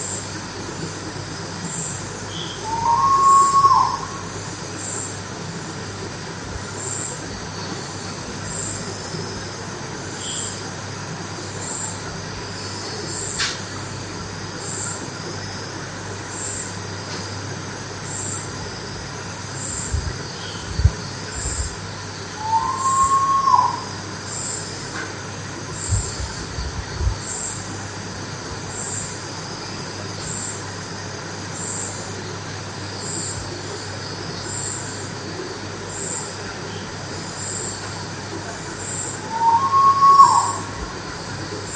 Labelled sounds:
Spot-bellied Eagle-Owl (Bubo nipalensis)
- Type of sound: call